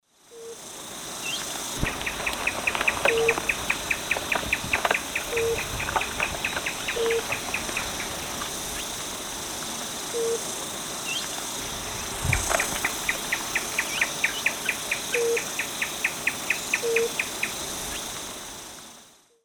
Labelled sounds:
Maranon Crescentchest (Melanopareia maranonica)
- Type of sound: song
- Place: Zamora-Chinchipe: SE Zumba: turnoff to Chito on La Chonta - El Chorro road, Ecuador
- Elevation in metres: 1150